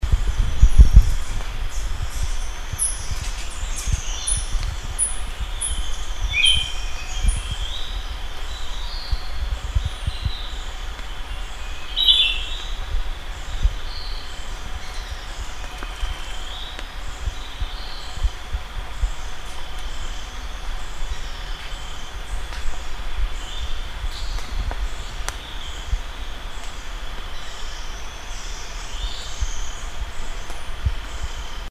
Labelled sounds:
Andean Solitaire (Myadestes ralloides)
- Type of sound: call
- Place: FARALLON DE MEDINA, Colombia
- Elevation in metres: 2100
- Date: 2007-04-05 09:08